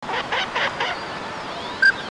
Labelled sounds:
Yellow-billed Pintail (Anas georgica)
- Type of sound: call
- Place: Huasao wetland - Cusco, Peru
- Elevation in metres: 3150
- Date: 2008-01-13 08:00
- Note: Quacks and 'song'